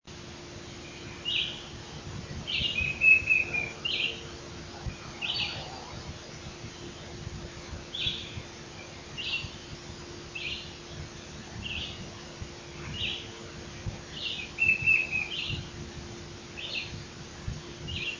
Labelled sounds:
Fringe-backed Fire-eye (Pyriglena atra)
- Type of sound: dawn song
- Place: Parque Saupe, Mata de São João, Bahia, Brazil
- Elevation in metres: 10
- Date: 2007-12-10 05:20